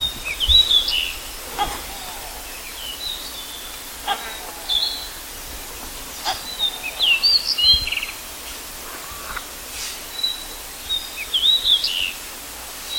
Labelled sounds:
Pied Bush Chat (Saxicola caprata)
- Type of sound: song
- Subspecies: pyrrhonotus
- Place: Wetar Island, Indonesia
- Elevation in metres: 190
- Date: 2014-10-12 16:30